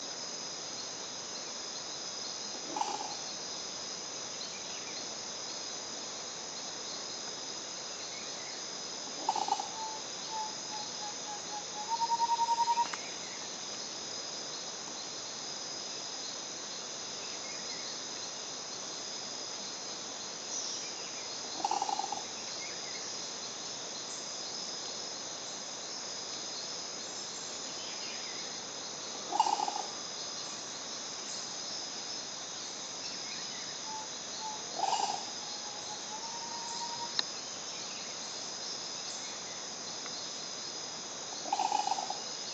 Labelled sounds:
Green Ibis (Mesembrinibis cayennensis)
- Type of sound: song
- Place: Santa María, Boyacá, Colombia
- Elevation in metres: 750
- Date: 2016-05-15 06:20